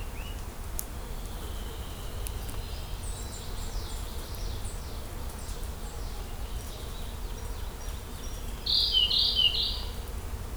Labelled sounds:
Siberian Blue Robin (Larvivora cyane)
- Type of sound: song